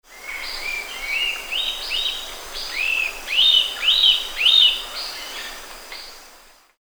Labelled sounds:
Zimmer's Flatbill (Tolmomyias assimilis)
- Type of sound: canto
- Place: Linha C-30, Brazil
- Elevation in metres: 100
- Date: 2018-07-07 09:50